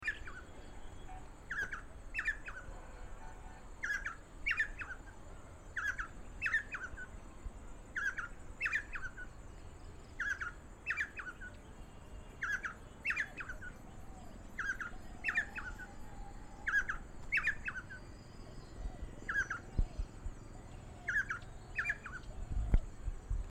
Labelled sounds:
Painted Spurfowl (Galloperdix lunulata)
- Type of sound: song
- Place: Tirupati, Chittoor, Andhra Pradesh, India
- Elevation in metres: 140
- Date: 2020-02-03 18:00